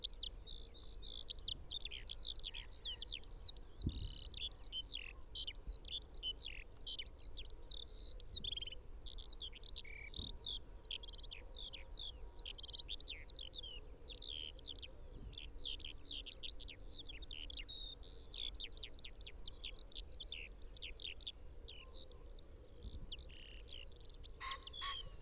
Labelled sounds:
Eurasian Skylark (Alauda arvensis)
- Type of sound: song
- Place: Ryedale District (near West Heslerton), North Yorkshire, England, United Kingdom
- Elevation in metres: 170
- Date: 2017-04-09 07:25